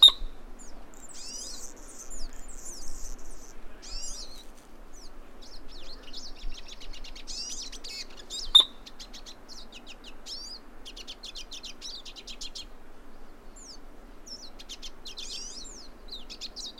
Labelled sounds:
Pine Siskin (Spinus pinus)